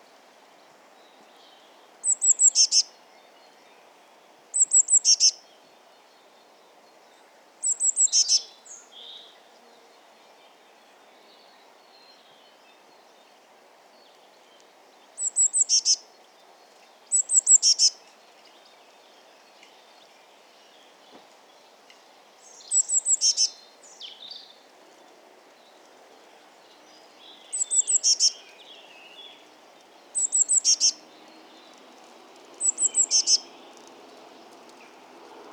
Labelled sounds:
Eurasian Blue Tit (Cyanistes caeruleus)
- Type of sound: call